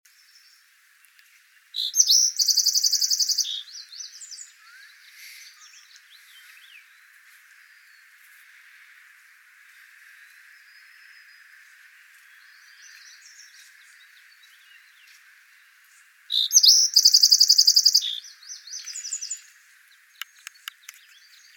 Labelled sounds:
Swamp Sparrow (Melospiza georgiana)
- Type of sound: song
- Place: Cuyhaoga National Forest, United States
- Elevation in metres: 230
- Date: 2006-06-10 14:00
- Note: possible mimocry